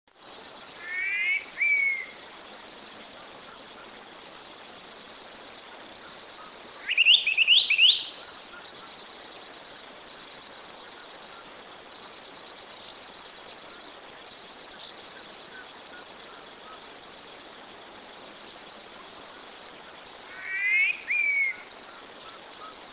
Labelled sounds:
Helmeted Manakin (Antilophia galeata)
- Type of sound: song
- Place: 1Brasília National Park, Brasília/DF., Brazil
- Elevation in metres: 1086
- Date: 2011-07-07 10:07